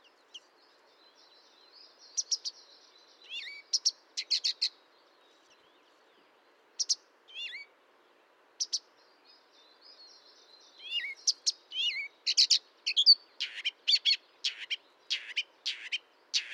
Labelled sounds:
Blyth's Reed Warbler (Acrocephalus dumetorum)
- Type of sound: song